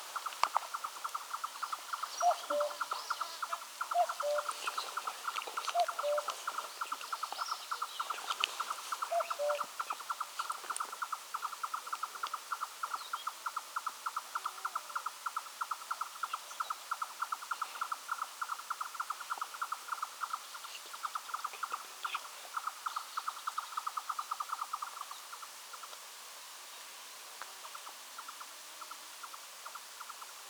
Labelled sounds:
Red-necked Nightjar (Caprimulgus ruficollis)
- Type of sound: song
- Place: doñana visitable, sevilla, andalucía, Spain
- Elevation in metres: 0
- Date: 2018-05-27 06:30